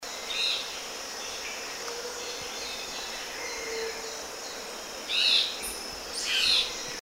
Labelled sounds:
Chestnut-backed Antbird (Poliocrania exsul)
- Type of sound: call
- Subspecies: occidentalis
- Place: Bosque del Rio Tigre Lodge, Osa Peninsula, Costa Rica
- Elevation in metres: 130
- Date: 2014-01-22 10:00